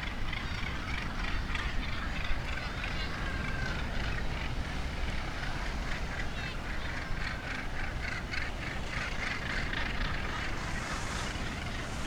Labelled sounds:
Northern Gannet (Morus bassanus)